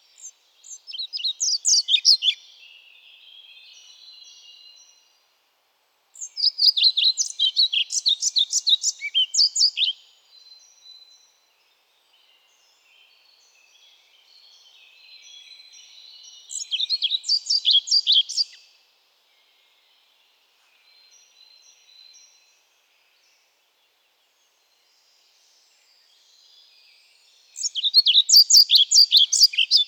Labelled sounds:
European Pied Flycatcher (Ficedula hypoleuca)
- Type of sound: song